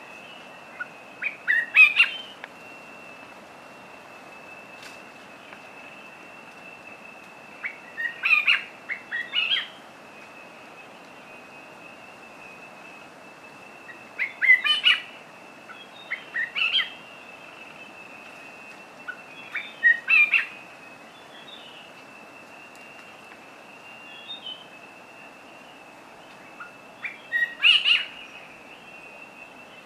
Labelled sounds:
Black-browed Greenbul (Arizelocichla fusciceps)
- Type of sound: song
- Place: Mulanje, Southern Region, Malawi
- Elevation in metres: 1900
- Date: 2019-11-29 19:00
- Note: Habitat: montane forest